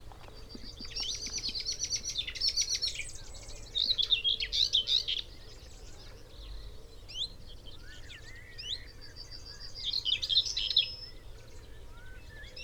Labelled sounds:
Common Chiffchaff (Phylloscopus collybita)
- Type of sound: call
- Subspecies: collybita
- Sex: female
- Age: adult
- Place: Ryedale District (near Helperthorpe), North Yorkshire, England, United Kingdom
- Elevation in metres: 80
- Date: 2022-06-04 05:13
- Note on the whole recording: Chiffchaff call ... xlr SASS on tripod to Zoom H5 ... unedited ... background noise ... female with food visiting nest site